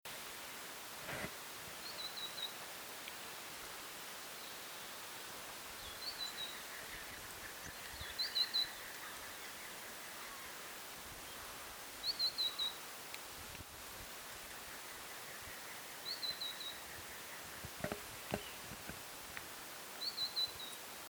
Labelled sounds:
Verdin (Auriparus flaviceps)
- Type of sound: song
- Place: Arizona (near Mayer), Yavapai County, Arizona, United States
- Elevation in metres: 800
- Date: 2016-04-13 08:30
- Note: This bird sounds a little funny to me. I am very familiar with Verdins as I get them in my yard at home nest building. The bird in the recording has a slightly faster rate. I wonder about first year male. A loud disturbance made by me was edited out of the middle of the recording, but it only altered it slightly